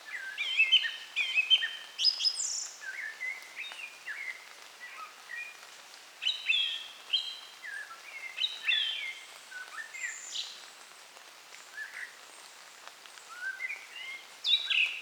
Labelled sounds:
Song Thrush (Turdus philomelos)
- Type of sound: song